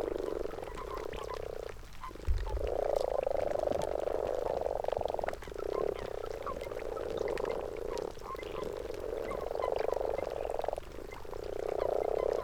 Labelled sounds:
Common Frog (Rana temporaria)
- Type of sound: advertisement call